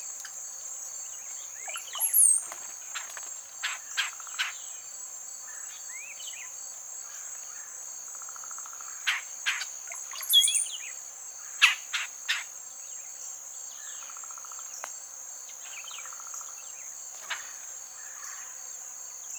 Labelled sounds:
Brown-headed Cowbird (Molothrus ater)